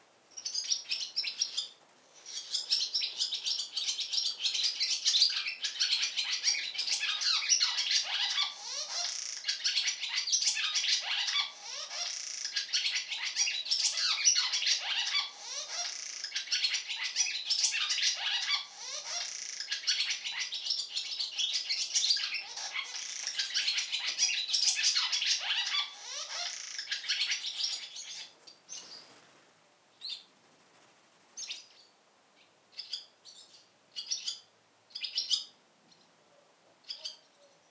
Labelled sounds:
Barn Swallow (Hirundo rustica)
- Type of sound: alarm call, call
- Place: Paslières, Puy-de-Dôme, Auvergne-Rhône-Alpes, France
- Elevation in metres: 400
- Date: 2019-08-08 11:00
- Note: Remotely recorded in a garden shed with one natural nest (active this season, current status unclear) where ~12 adult birds like to hang out. Distance: ~2m Equipment: Tascam DR-100mkIII + Sennheiser ME66/K6 + Rycote Super Softie Edits: -6dB high-pass filter at 300Hz